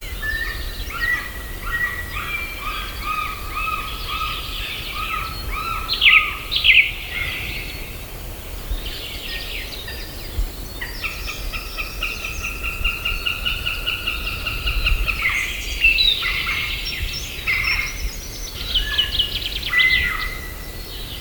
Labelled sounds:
Northern Goshawk (Accipiter gentilis)
- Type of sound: call
- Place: Akseki, Antalya, Turkey
- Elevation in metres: 1400
- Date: 2015-06-05 07:00